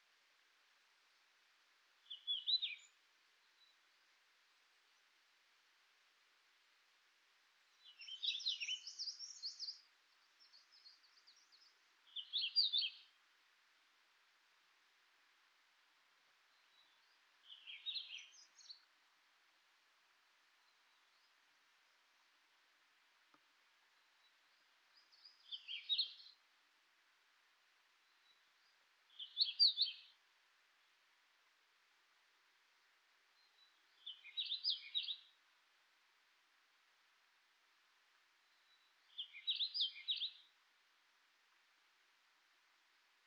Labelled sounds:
Bianchi's Warbler (Phylloscopus valentini)
- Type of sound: song